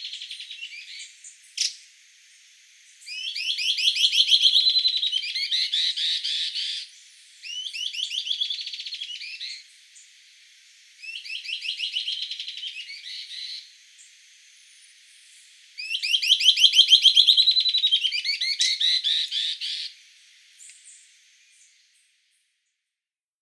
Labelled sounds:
Bicolored Antbird (Gymnopithys bicolor)
- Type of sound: song